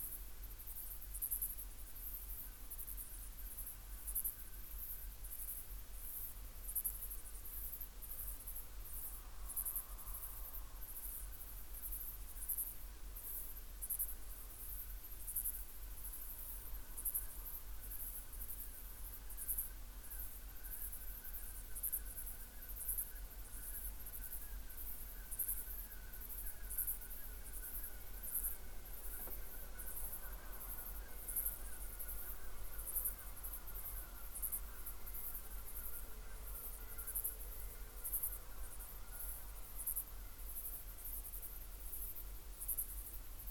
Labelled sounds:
Common Scoter (Melanitta nigra)
- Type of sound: nocturnal flight call
- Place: Gotland, Gotlands län, Sweden
- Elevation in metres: 40
- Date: 2022-07-30 01:30
- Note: Some brighter sound from within the flock?